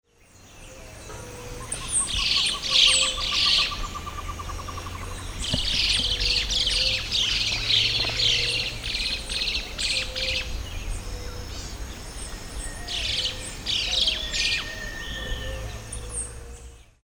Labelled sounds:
Social Flycatcher (Myiozetetes similis)
- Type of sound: call
- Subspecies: grandis
- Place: Esmeraldas: Esmeraldas, Ecuador
- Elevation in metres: 6